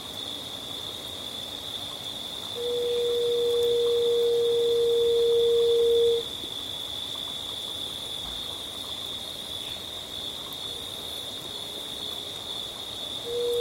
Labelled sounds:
Buff-spotted Flufftail (Sarothrura elegans)
- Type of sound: call
- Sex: male
- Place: Grahamstown, Western District, Eastern Cape, South Africa
- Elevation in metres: 550
- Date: 2016-10-31 21:00
- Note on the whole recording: Advertising call of male bird given from an elevated perch